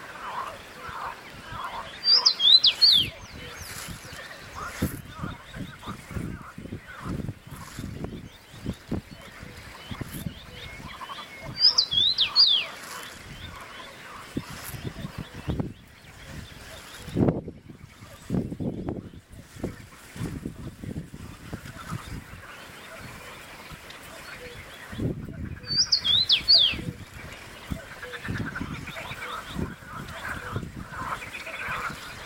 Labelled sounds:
Common Rosefinch (Carpodacus erythrinus)
- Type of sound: song
- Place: Uckermark (near Schwedt), Brandenburg, Germany
- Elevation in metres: 0
- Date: 2013-05-10 07:30